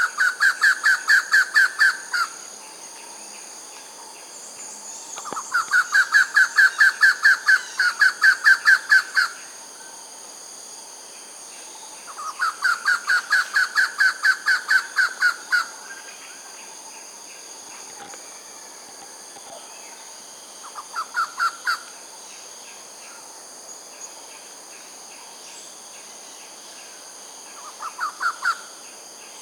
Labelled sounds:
White-crested Laughingthrush (Garrulax leucolophus)
- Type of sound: song